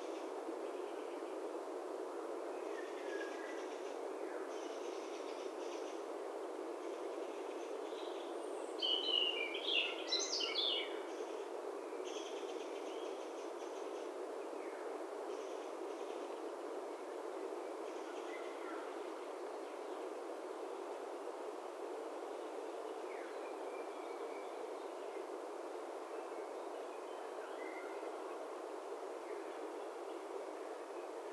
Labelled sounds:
European Robin (Erithacus rubecula)
- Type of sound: song